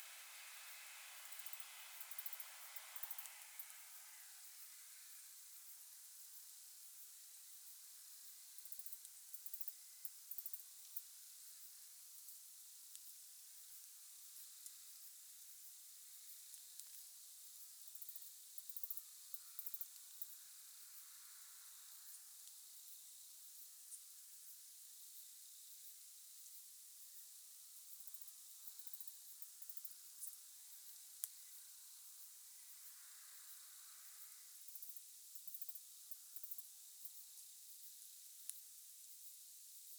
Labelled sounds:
Alpine Saw Bush-cricket (Barbitistes obtusus)
- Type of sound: calling song
- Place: Arrondissement de Carpentras (near Beaumont-du-Ventoux), Vaucluse, Provence-Alpes-Côte d'Azur, France
- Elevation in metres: 1100
- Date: 2022-07-28 22:00